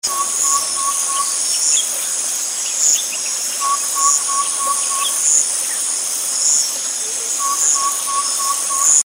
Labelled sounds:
White-spotted Flufftail (Sarothrura pulchra)
- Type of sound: song
- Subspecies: pulchra
- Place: Atewa Farmbush, Sagyimase, Ghana
- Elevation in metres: 300
- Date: 2010-03-05
- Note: from an overgown creek